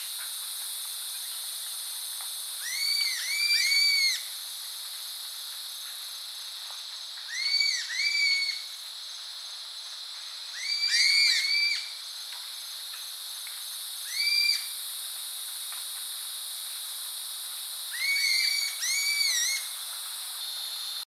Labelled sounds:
Yellowish Bulbul (Hypsipetes everetti)
- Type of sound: call